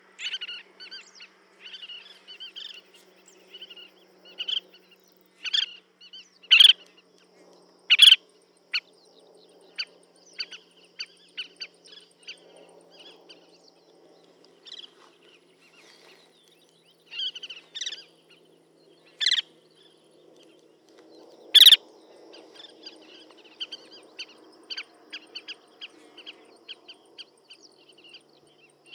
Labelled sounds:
Collared Pratincole (Glareola pratincola)
- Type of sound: call, flight call
- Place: Arles, Bouches-du-Rhône, Provence-Alpes-Côte d'Azur, France
- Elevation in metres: 0
- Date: 2017-07-09 16:00